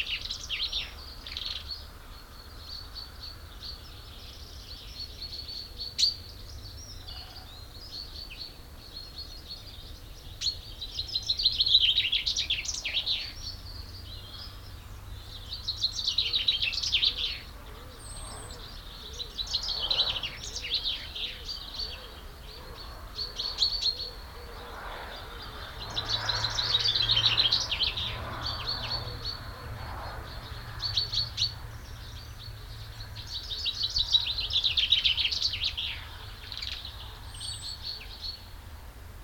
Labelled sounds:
Common Chaffinch (Fringilla coelebs)